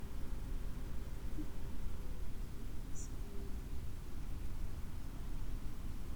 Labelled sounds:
Indigo Bunting (Passerina cyanea)
- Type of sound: nocturnal flight call
- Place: Municipality Of Leamington (near Wheatley), Essex County, Ontario, Canada
- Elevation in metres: 180
- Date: 2023-05-16 03:48